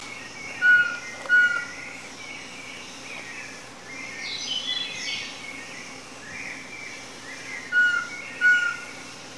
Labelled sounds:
Tamaulipas Pygmy Owl (Glaucidium sanchezi)
- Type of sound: song
- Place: Rancho El Cielo, Tamaulipas, Mexico
- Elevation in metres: 1000
- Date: 2000-06-04 16:00
- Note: ID certainty 100%. (Archiv. tape 103 side B track 32 seq. A)